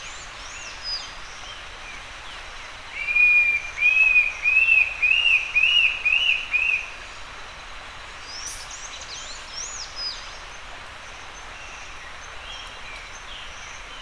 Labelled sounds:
Tufted Antshrike (Mackenziaena severa)